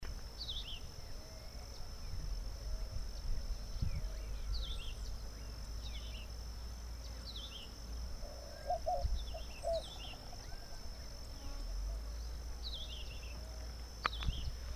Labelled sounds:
Grey-crowned Yellowthroat (Geothlypis poliocephala)
- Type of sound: call
- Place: Laguna Villa Royal, Caserío La Paz, Honduras
- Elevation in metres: 1000
- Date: 2015-12-17 08:00